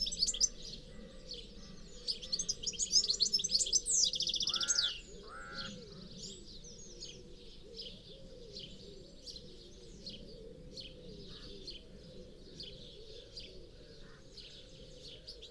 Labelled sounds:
European Goldfinch (Carduelis carduelis)
- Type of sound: call, flight call, song
- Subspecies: britannica
- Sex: male
- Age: adult
- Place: Ryedale District (near Helperthorpe), North Yorkshire, England, United Kingdom
- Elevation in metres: 80
- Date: 2022-07-09 04:58
- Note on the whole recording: Goldfinch song ... call ... not edited ... background noise